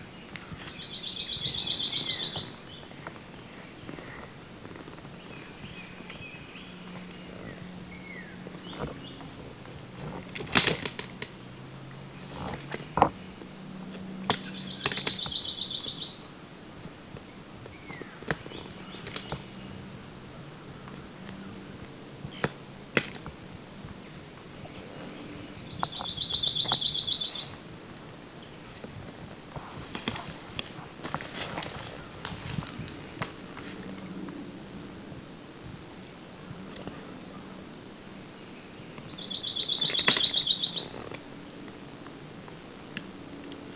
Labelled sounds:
Pine Warbler (Setophaga pinus)
- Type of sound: song